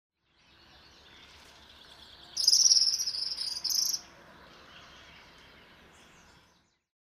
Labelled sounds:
Tropical Kingbird (Tyrannus melancholicus)
- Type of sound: flight call
- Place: by bridge on Bridge Road, Tubac, Arizona, United States
- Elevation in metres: 950
- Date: 2015-05-05 18:52
- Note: one of an interacting pair